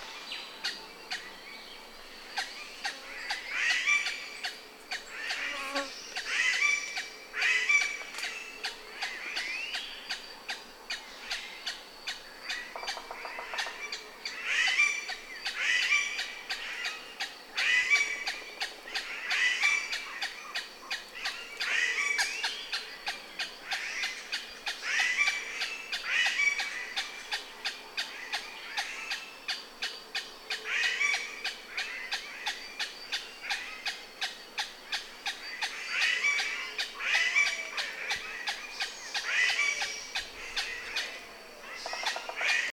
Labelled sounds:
Mexican Cacique (Cassiculus melanicterus)
- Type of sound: call